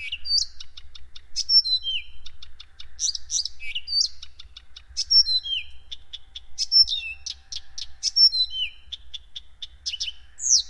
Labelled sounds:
Blyth's Reed Warbler (Acrocephalus dumetorum)